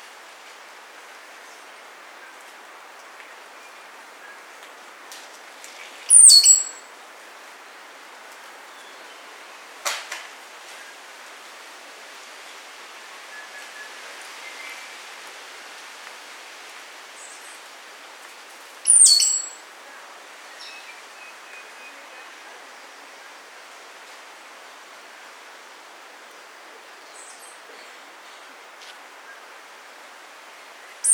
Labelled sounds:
Stitchbird (Notiomystis cincta)
- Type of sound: song